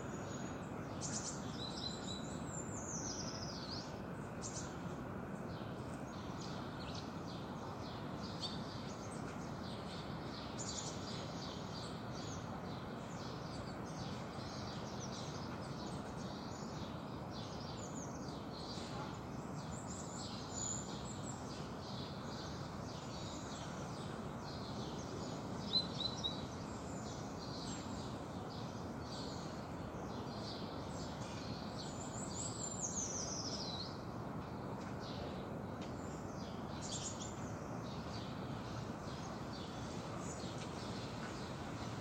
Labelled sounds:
Eurasian Treecreeper (Certhia familiaris)
- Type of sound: song